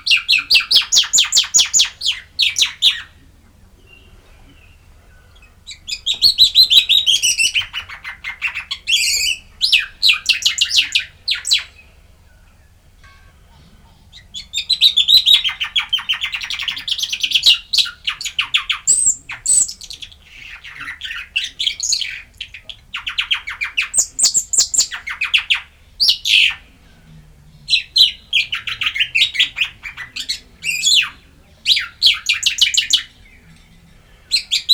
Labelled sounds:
White-browed Sparrow-Weaver (Plocepasser mahali)
- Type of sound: song